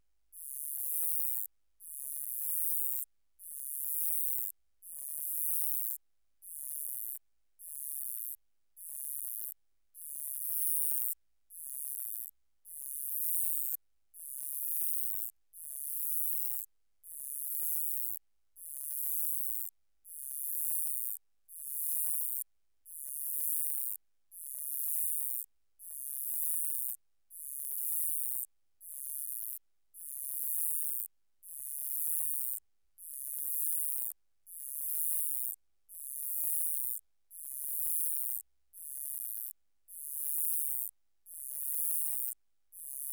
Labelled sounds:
Rough Saddle Bush-cricket (Uromenus rugosicollis)
- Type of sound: calling song